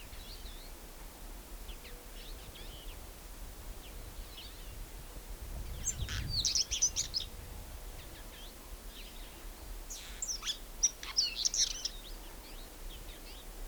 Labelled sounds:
Przevalski's Redstart (Phoenicurus alaschanicus)
- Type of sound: song